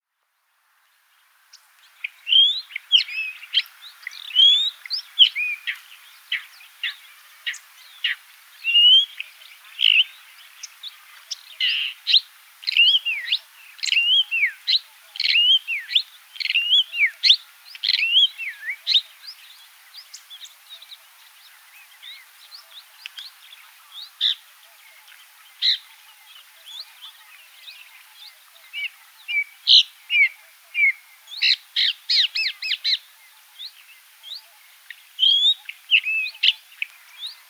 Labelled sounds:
Anteater Chat (Myrmecocichla aethiops)
- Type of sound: song
- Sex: male
- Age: adult
- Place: Farafenni, Upper Baddibu, North Bank Division, Gambia
- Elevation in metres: 10
- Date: 2020-02-12 09:00